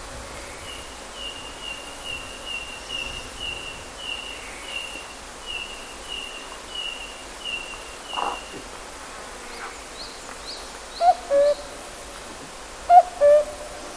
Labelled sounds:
Common Cuckoo (Cuculus canorus)
- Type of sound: song
- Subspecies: bakeri
- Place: Yangjiawan, Sichuan Sheng, China
- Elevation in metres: 2700
- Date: 2015-06-04 14:00